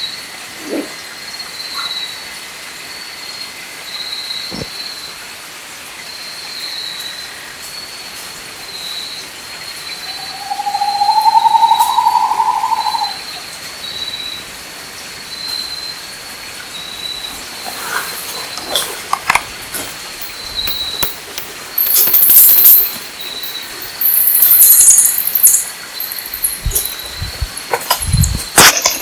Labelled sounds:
Middle American Screech Owl (Megascops guatemalae)